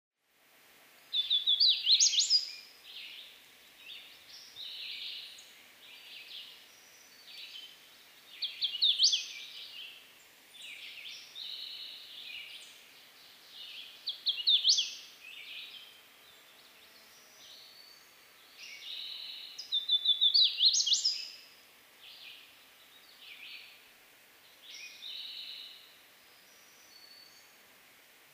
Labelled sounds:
Hooded Warbler (Setophaga citrina)
- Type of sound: song
- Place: River Road, Cherokee National Forest (near Tellico Plains), Monroe County, Tennessee, United States
- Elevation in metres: 600
- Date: 2012-05-08 16:17